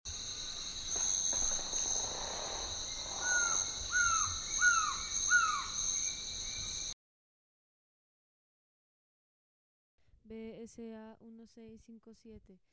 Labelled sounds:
Blue-throated Piping Guan (Pipile cumanensis)
- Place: PNN Chiribiquete, mesay Alto, Colombia
- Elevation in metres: 350
- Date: 2000-01-01